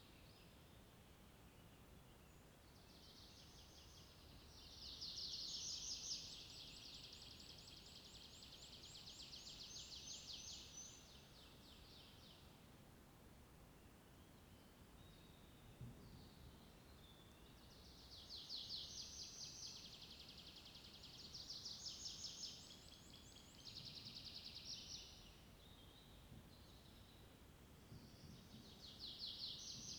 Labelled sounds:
Tree Pipit (Anthus trivialis)
- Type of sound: song